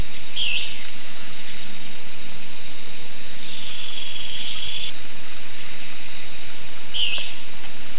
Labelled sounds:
Greenish Elaenia (Myiopagis viridicata)
- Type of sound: song
- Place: Guatambú, Santa Catarina, Brazil
- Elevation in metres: 320
- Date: 2011-03-03 07:39